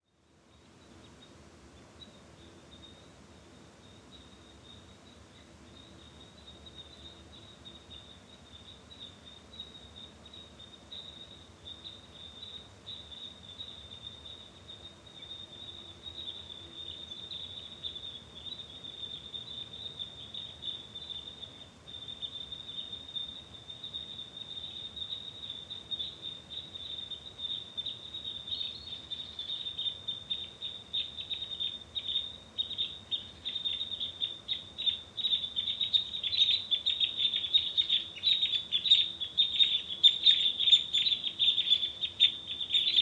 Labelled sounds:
Parrot Crossbill (Loxia pytyopsittacus)
- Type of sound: flight call
- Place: Kåddis, Umeå, Västerbottens län, Sweden
- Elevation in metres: 60
- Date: 2023-10-02 14:30
- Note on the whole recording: SNR 47dB (ISO/ITU). Call type N21